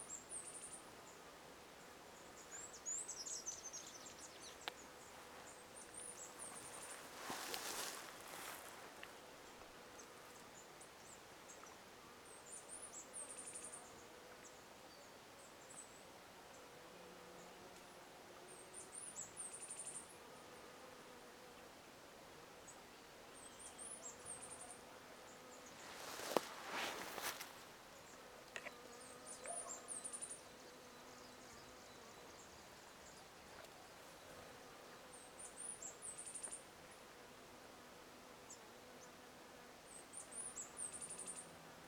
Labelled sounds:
Chestnut-capped Brushfinch (Arremon brunneinucha)
- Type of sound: song